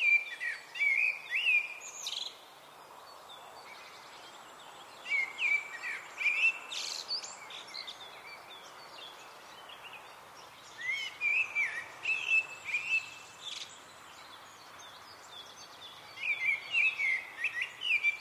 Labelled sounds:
Common Blackbird (Turdus merula)
- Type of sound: song